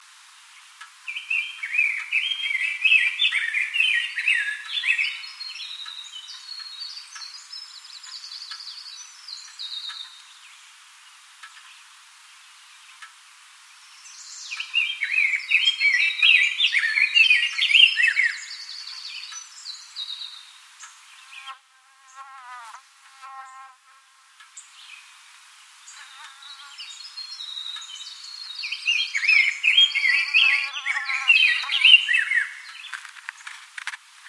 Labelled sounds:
Rose-breasted Grosbeak (Pheucticus ludovicianus)
- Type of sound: song
- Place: Algonquin Highlands, Haliburton County, Ontario, Canada
- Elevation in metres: 380
- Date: 2015-06-27 06:00
- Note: Singing overhead from mixed woods along roadside